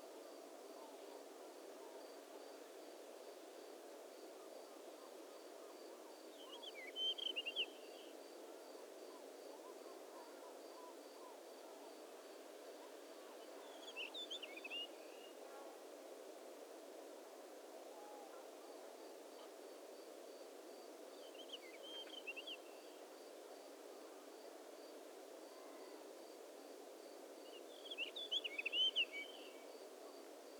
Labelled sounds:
Blue Rock Thrush (Monticola solitarius)